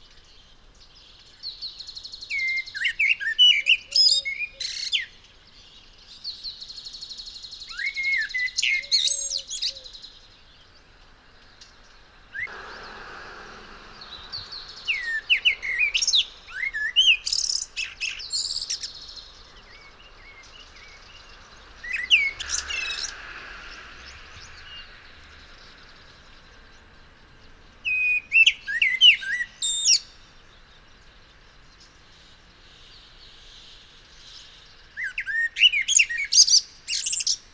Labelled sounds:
Common Blackbird (Turdus merula)
- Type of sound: song